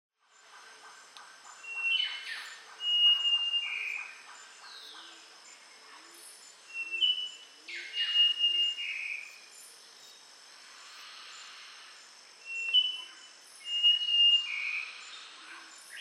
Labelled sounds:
Rusty Mouse-warbler (Origma murina)
- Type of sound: song
- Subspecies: murina
- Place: Right May (Abei) River, East Sepik Province, Papua New Guinea
- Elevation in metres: 80
- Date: 2017-12-01 08:00